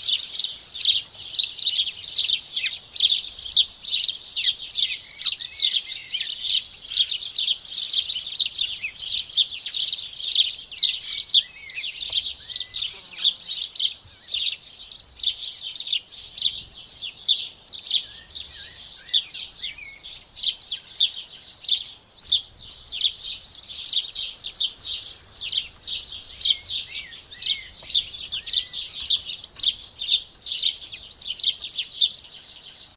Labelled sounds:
House Sparrow (Passer domesticus)